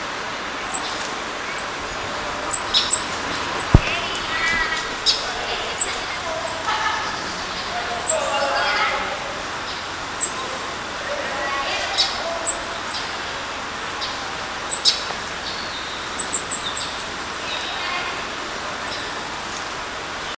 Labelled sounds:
Western Spindalis (Spindalis zena)
- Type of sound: call